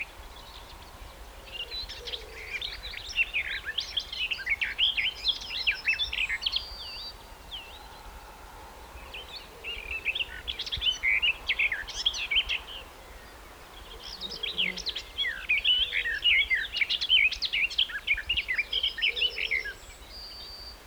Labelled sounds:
Garden Warbler (Sylvia borin)
- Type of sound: song
- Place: Kolindbro Enge, Denmark
- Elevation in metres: 0
- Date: 2023-06-11 20:31